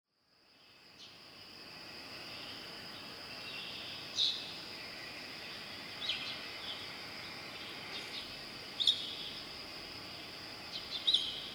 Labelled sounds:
Red-billed Starling (Spodiopsar sericeus)
- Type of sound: call
- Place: Tianlin Community, Shanghai, China
- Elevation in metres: 10
- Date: 2022-09-07 08:07
- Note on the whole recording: Tascam DR-44WL as a birdsong monitor originally id as S. cineraceus, but most likely a sericeus